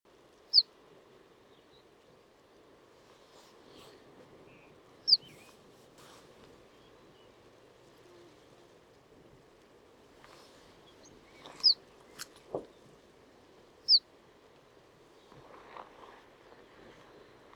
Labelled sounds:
Iberian Chiffchaff (Phylloscopus ibericus)
- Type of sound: call, song
- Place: Kilnsea, East Riding of Yorkshire, England, United Kingdom
- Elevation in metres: 0
- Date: 2017-04-16 10:30
- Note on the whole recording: Presumably sub-song from a male, or potentially female? Some plastic song in there with the only bit of chiff-chaff song towards the end of the recording